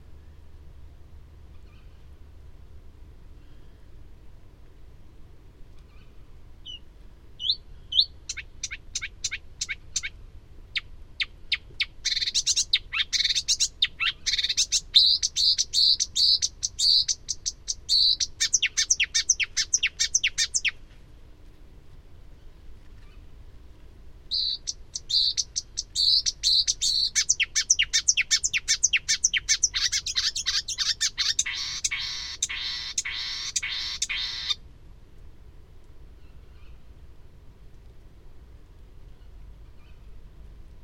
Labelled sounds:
Marsh Warbler (Acrocephalus palustris)